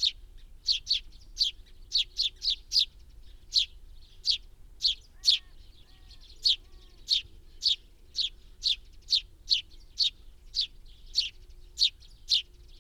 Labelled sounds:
Eurasian Tree Sparrow (Passer montanus)